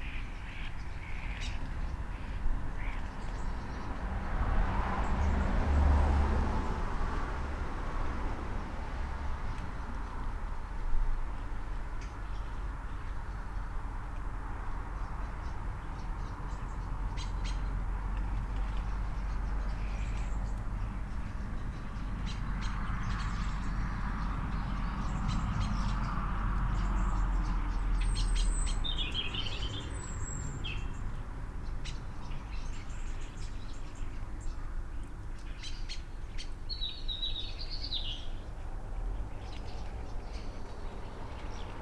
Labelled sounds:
Common Blackbird (Turdus merula)